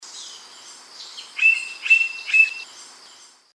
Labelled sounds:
Blond-crested Woodpecker (Celeus flavescens)
- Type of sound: song
- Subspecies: flavescens
- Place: Perequê - Angra dos Reis - RJ, Brazil
- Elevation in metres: 50
- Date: 2002-08-01 09:34
- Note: Secondary humid forest and overgrown plantations